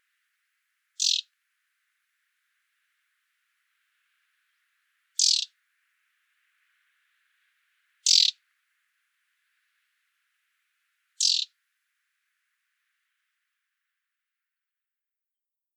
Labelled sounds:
Moltoni's Warbler (Curruca subalpina)
- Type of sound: call
- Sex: male
- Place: Arbus, Provincia del Medio Campidano, Sardegna, Italy
- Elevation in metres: 40
- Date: 2017-05-11 19:00
- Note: Cut filtered. Dune system with scattered bushes and lots of juniper sp